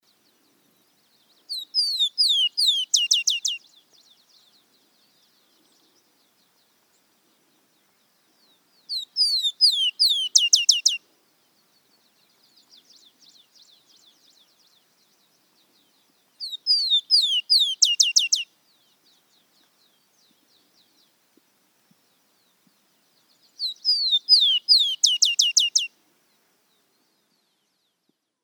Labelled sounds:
Rufous-collared Sparrow (Zonotrichia capensis)
- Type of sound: song
- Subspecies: subtorquata
- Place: Parque Nacional Serra da Canastra, São Roque de Minas, MG, Brazil
- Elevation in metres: 1350
- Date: 2002-10-29 17:58